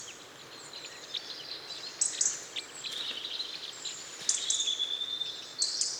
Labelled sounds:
Red Crossbill (Loxia curvirostra)
- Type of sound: flight call
- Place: Gambaiseuil, Yvelines, Île-de-France, France
- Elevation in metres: 150
- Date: 2021-10-10 08:30